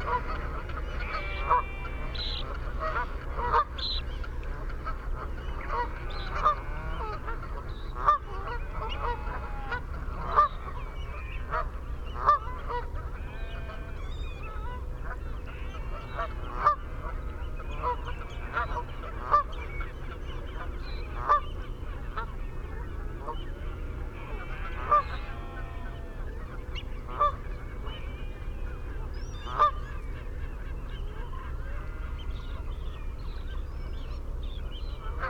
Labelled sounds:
Canada Goose (Branta canadensis)
- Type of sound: call